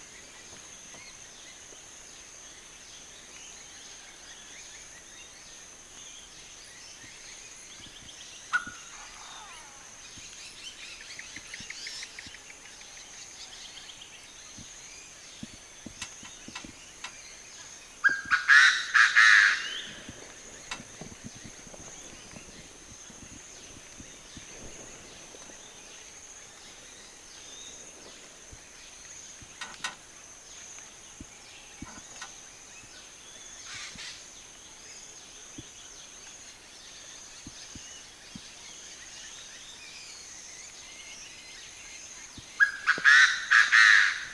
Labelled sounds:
Chinese Francolin (Francolinus pintadeanus)
- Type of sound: call